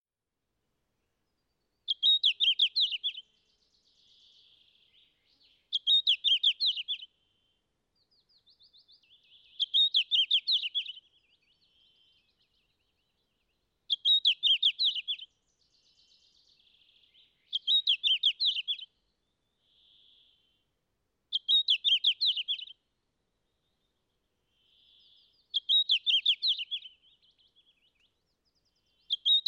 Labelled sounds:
Red-flanked Bluetail (Tarsiger cyanurus)
- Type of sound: song
- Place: Stutvattenberget, Sweden
- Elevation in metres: 650
- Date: 2021-06-24 19:44